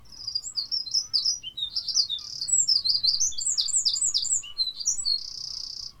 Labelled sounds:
Eurasian Wren (Troglodytes troglodytes)
- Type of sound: song
- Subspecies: indigenus
- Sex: male
- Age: adult
- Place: Skokholm Island next to the cottage, Wales, United Kingdom
- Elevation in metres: 40
- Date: 2017-07-05 07:30